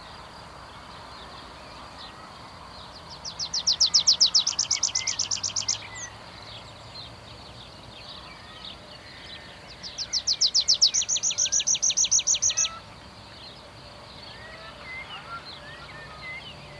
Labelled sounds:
Tree Pipit (Anthus trivialis)
- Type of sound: song